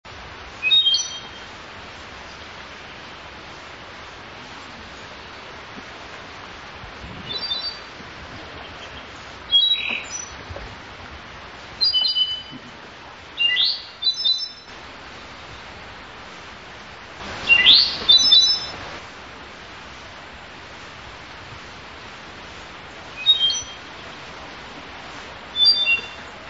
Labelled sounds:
Andean Solitaire (Myadestes ralloides)
- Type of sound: song
- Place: Old Chiriboga Road, Pichincha, Ecuador
- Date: 1990-07-20